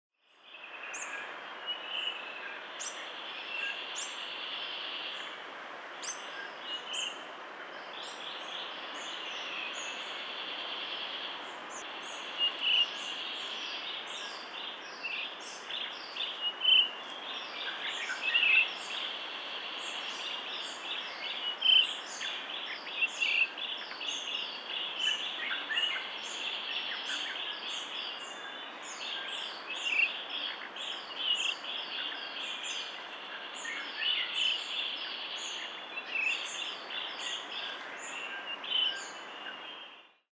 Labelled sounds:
White-starred Robin (Pogonocichla stellata)